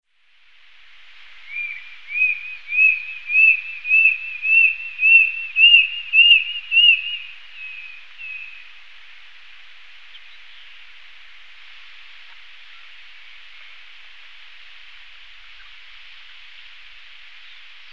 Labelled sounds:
Brushland Tinamou (Nothoprocta cinerascens)
- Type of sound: song
- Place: Parque Nacional Lihue Calel, La Pampa, Argentina
- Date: 1994-10-18